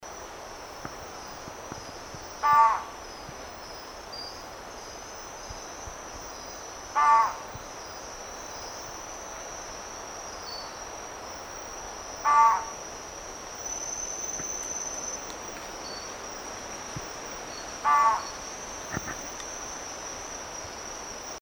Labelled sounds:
Broad-billed Motmot (Electron platyrhynchum)
- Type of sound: call
- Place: Altos del Torreon, Altos de Cerro Azul, Eastern Panama, Panama
- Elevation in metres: 800
- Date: 2011-01-21